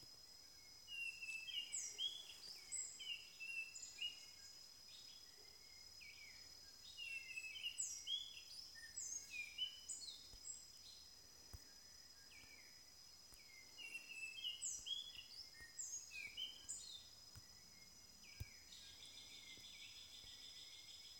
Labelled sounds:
Orange Ground Thrush (Geokichla gurneyi)
- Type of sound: call